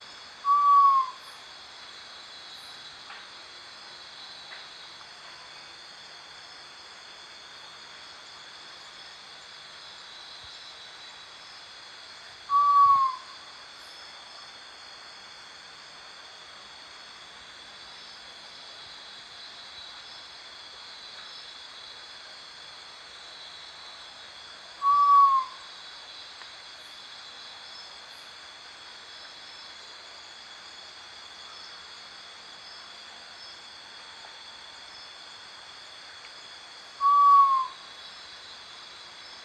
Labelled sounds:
Javan Frogmouth (Batrachostomus javensis)
- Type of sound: song
- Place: Carita, West Java, Indonesia
- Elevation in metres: 150
- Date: 2009-08-24
- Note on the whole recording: No idea! We did see a Javan Frogmouth later, Javan Barred Owlet was there too, but called differently. Any suggestions? EDIT: After discussion inputs from Marc Anderson and James Eaton identified as male Javan Frogmouth due to pitch >1kHz